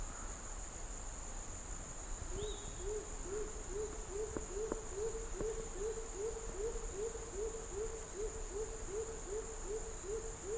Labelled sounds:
Lemon Dove (Columba larvata)
- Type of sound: song
- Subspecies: simplex
- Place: Monte Carmo, Sao Tome
- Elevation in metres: 130
- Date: 2016-08-12 15:39
- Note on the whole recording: The Sao Tome subspecies simplex is sometimes treated as a seperate species: "Sao Tome lemon dove". There appear to be clear differences in vocalisations